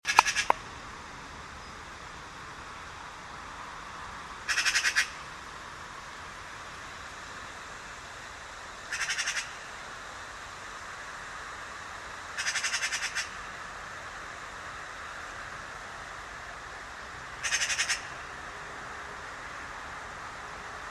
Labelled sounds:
Eurasian Magpie (Pica pica)
- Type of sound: call
- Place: Genneper Parken, Eindhoven, Noord-Brabant, Netherlands
- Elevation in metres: 20
- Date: 2018-09-15 09:00